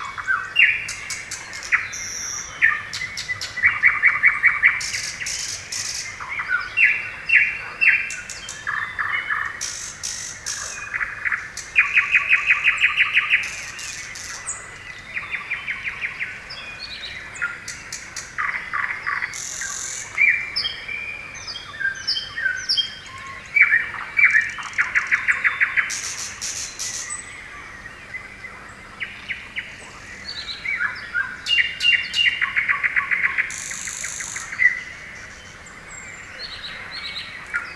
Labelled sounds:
Thrush Nightingale (Luscinia luscinia)
- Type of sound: song